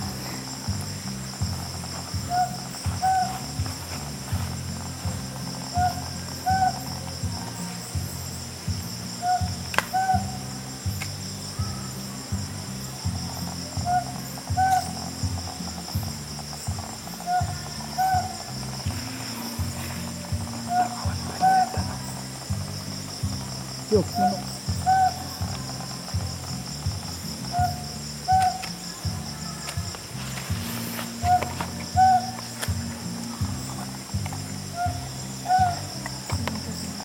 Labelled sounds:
Ryukyu Scops Owl (Otus elegans)
- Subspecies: calayensis
- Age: adult
- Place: Calayan Island, Cagayan Province, Luzon, Philippines
- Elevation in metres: 25
- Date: 2016-06-06 19:20
- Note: Brush / Scrubland in southeastern tip of Calayan Island near Sibang Cove & Nagudungan Lighthouse